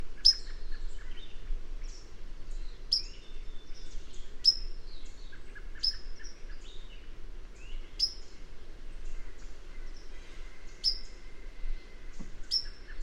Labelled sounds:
White-throated Sparrow (Zonotrichia albicollis)
- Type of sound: call, song
- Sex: male
- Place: Thickwood Hills, Redberry No. 435 (near Krydor), Saskatchewan, Canada
- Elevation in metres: 600
- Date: 2016-07-25 07:12
- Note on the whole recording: The bird was perched 6' up in an aspen tree at the edge of aspen woods close to a slough. Having been called in it was somewhat agitated